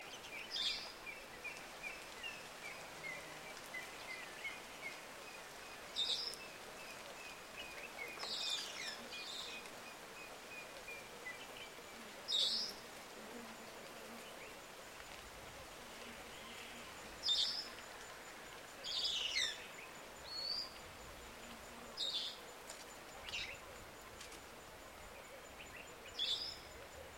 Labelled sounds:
Senegal Parrot (Poicephalus senegalus)
- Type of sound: call
- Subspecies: versteri
- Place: Réserve d'Aboukouamekro, Ivory Coast
- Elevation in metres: 180
- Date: 2016-12-18 10:00